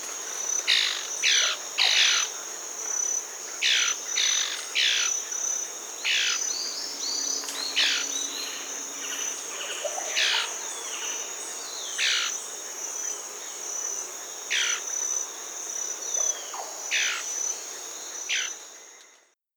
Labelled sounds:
White-plumed Antbird (Pithys albifrons)
- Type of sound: call
- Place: Reserva Natural La Isla Escondida, Orito, Putumayo, Colombia
- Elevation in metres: 850
- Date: 2018-12-30 08:30
- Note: group of at least 5 birds at an antswarm, same inds. as XC449193